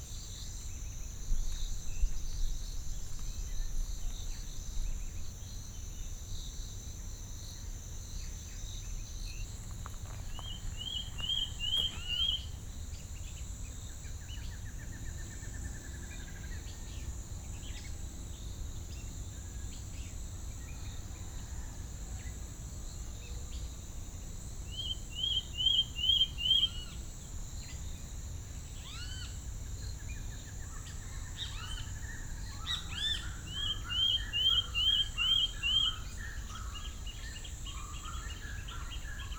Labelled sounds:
Scrub Greenlet (Hylophilus flavipes)
- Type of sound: song